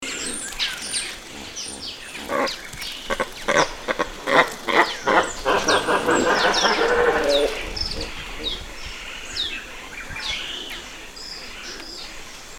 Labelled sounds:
White-breasted Cormorant (Phalacrocorax lucidus)
- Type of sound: call
- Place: Liwonde NP opposite Mvuu camp, Balaka, Southern Region, Malawi
- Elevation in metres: 480
- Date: 2015-12-06 15:04